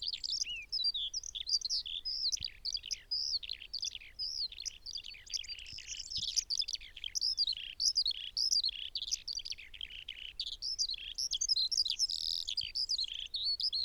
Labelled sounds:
Eurasian Skylark (Alauda arvensis)
- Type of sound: song